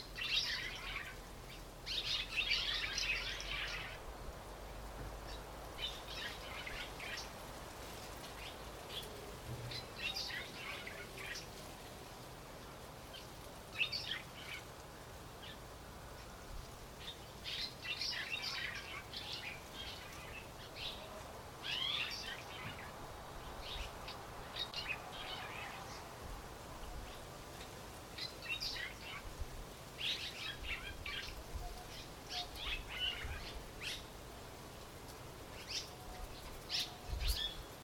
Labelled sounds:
Red-rumped Swallow (Cecropis daurica)